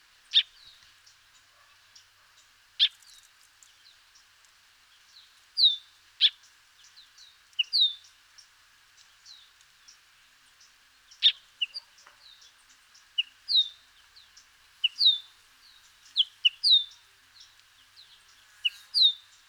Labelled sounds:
Elegant Euphonia (Chlorophonia elegantissima)
- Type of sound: call
- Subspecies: elegantissima
- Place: San Pablo Etla, San Pablo Etla, Oaxaca, Mexico
- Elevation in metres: 1700
- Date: 2020-12-20 12:00